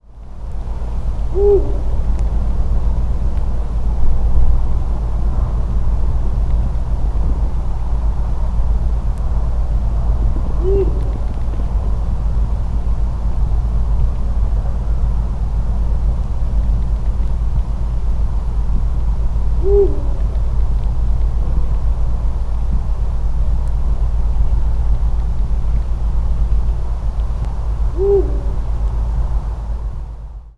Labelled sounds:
Eurasian Eagle-Owl (Bubo bubo)
- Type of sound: song
- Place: Golfbanan, Gävle Municipality, Gävleborgs län, Sweden
- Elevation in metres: 0
- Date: 2023-03-29 20:00